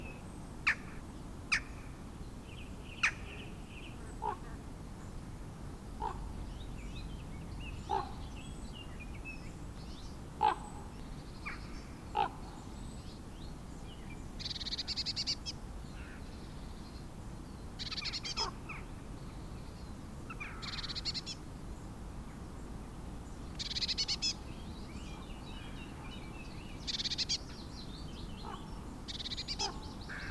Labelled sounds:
Northern Raven (Corvus corax)
- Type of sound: call
- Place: Ards and North Down, Northern Ireland, United Kingdom
- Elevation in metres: 120
- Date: 2022-04-25 17:00